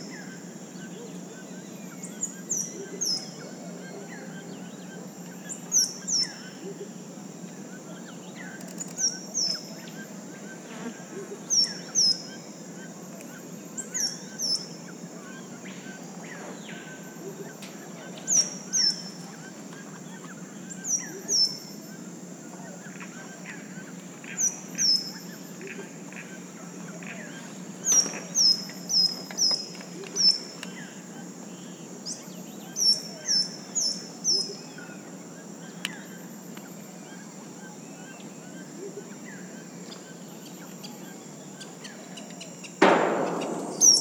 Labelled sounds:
Blue-backed Tanager (Cyanicterus cyanicterus)